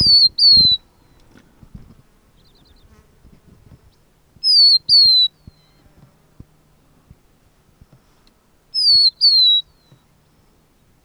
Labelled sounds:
Rufous-naped Lark (Mirafra africana)
- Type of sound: call
- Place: Grassland at Praalhoek farm, Bloemfontein, Free State, South Africa
- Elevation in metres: 1300
- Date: 2024-03-03 09:00